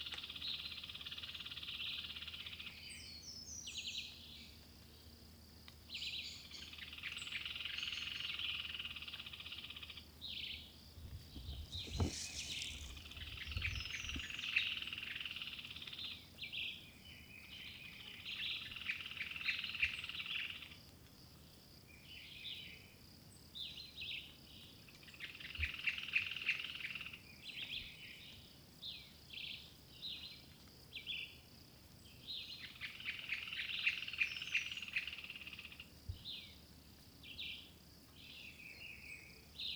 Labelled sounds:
White-collared Foliage-gleaner (Anabazenops fuscus)
- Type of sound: alarm call
- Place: Corupá, Santa Catarina, Brazil
- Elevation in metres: 480
- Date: 2018-10-03 08:00